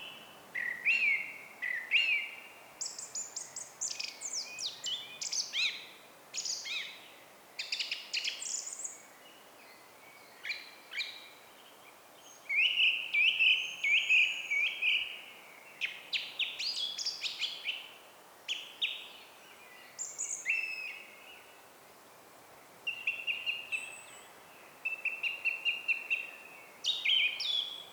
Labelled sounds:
Song Thrush (Turdus philomelos)
- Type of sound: song